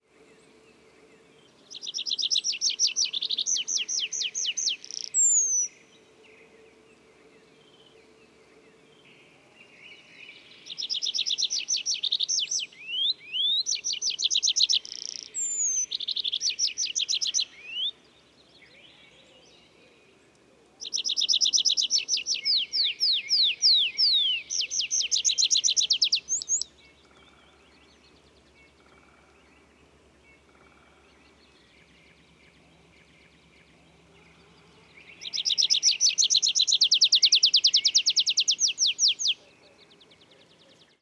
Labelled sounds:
Tree Pipit (Anthus trivialis)
- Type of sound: song
- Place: Seržu tīrelis, Valles pagasts, Latvia
- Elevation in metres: 50
- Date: 2006-05-08 06:17